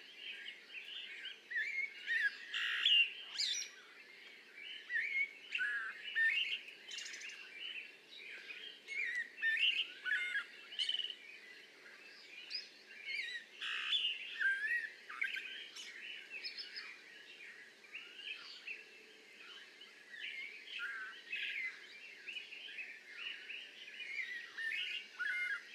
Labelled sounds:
Rufous-backed Thrush (Turdus rufopalliatus)
- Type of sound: song